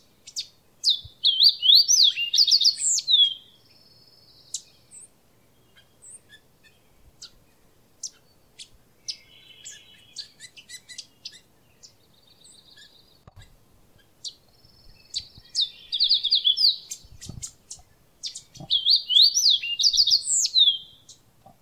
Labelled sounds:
Sooty Fox Sparrow (Passerella unalaschcensis)
- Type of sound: song